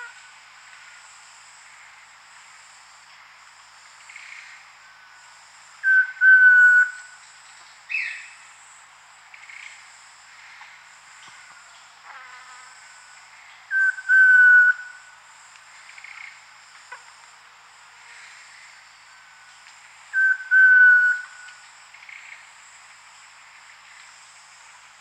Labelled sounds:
Ochre-striped Antpitta (Grallaria dignissima)
- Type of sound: song